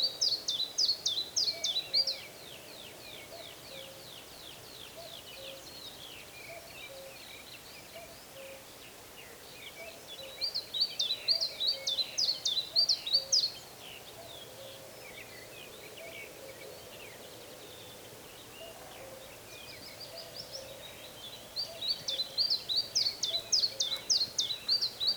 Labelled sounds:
Common Chiffchaff (Phylloscopus collybita)
- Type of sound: song